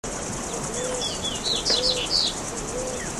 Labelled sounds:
Double-collared Seedeater (Sporophila caerulescens)
- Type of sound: A single song
- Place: Aguará Ñu, Canindeyú, Paraguay
- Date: 1998-01-25